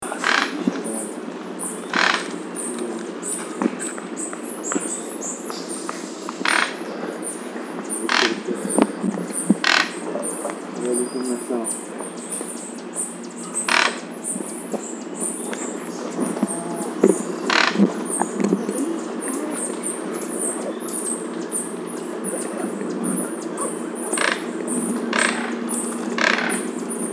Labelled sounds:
Plate-billed Mountain Toucan (Andigena laminirostris)
- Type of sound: call
- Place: Bellavista-Mindo road, Pichincha, Ecuador
- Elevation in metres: 1900
- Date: 2014-07-04 07:30